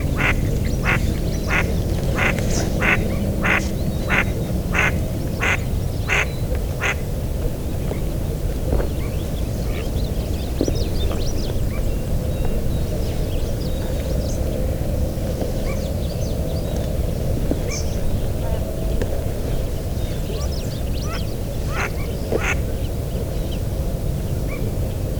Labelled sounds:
Mexican Duck (Anas diazi)
- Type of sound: call
- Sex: male
- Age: adult
- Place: Mexico City, Federal District, laguna de San Gregorio Atpulco, Mexico
- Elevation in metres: 2200
- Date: 2020-07-20 17:30